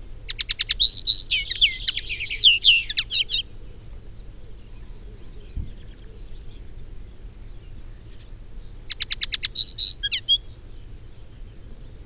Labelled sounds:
Common Linnet (Linaria cannabina)
- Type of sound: song